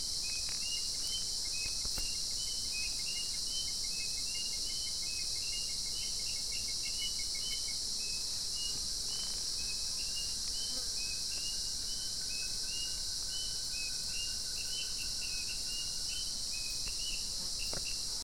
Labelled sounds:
Grey-throated Tit-Flycatcher (Myioparus griseigularis)
- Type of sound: song
- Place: Lompole, Bandundu, Mai-Ndombe, Congo (Democratic Republic)
- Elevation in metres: 360
- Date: 2022-12-20